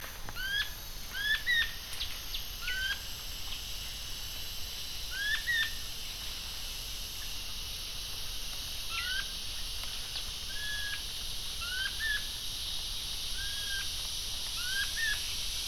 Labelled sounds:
White-flanked Antwren (Myrmotherula axillaris)
- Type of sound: call
- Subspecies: axillaris
- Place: Carajás, Salobo area, Pará, Brazil
- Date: 2005-01-12 10:30
- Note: ID certainty 80%. (Archiv. tape 352 side B track 32 seq. C)